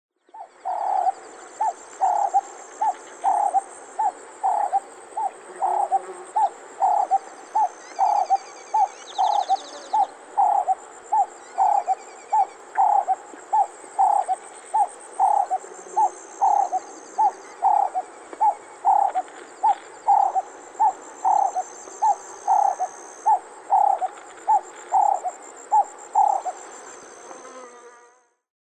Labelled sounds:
Ring-necked Dove (Streptopelia capicola)
- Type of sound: song
- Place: Chitunta plain, Mwinilunga, North-Western province, Zambia
- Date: 2019-09-23 16:00